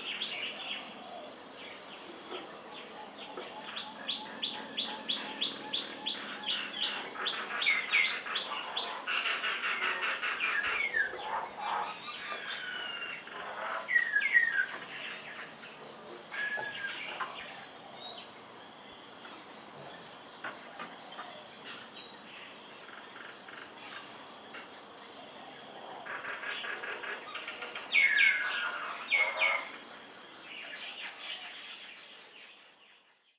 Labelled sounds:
Common Myna (Acridotheres tristis)
- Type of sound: song